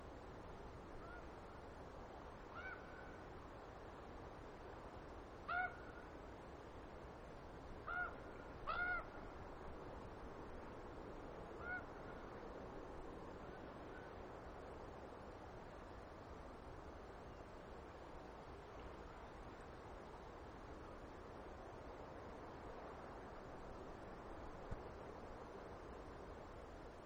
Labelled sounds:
Northern Raven (Corvus corax)
- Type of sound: call
- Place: Narvak Lake North, Alaska, United States
- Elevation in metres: 186
- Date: 2014-06-11